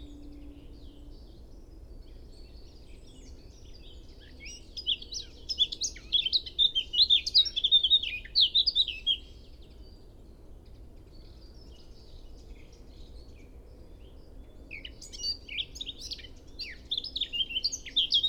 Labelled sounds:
Eurasian Blackcap (Sylvia atricapilla)
- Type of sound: song